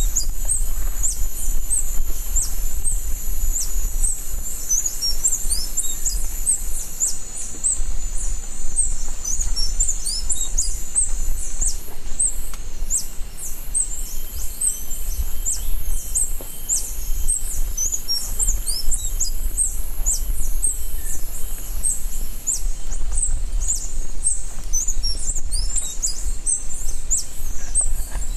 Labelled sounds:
Stripe-throated Hermit (Phaethornis striigularis)